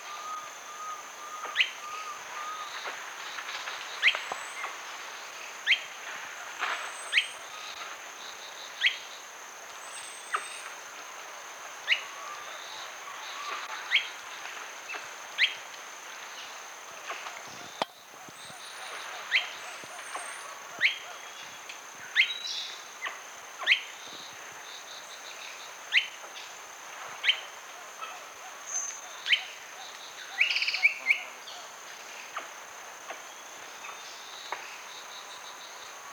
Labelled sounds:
Slender-footed Tyrannulet (Zimmerius gracilipes)
- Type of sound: call